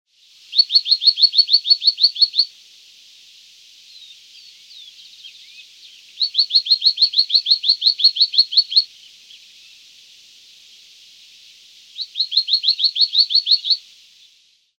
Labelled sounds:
Masked Gnatcatcher (Polioptila dumicola)
- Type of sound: song
- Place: Perdices, Gualeguaychu, Entre Rios, Argentina
- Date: 2001-03-11